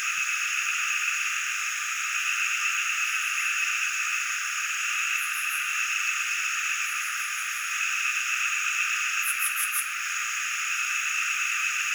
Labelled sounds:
Promeca perakana
- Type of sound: calling song
- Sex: male
- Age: adult
- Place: Selangor, Ulu Gombak Field Study Centre, 20 km NW Kuala Lumpur, Malaysia
- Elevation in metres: 260
- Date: 1989-02-13
- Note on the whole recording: Filename: prpe8901.wav; tape: TDK SA-X90 IECII/TypeII; tape no.: S1/89A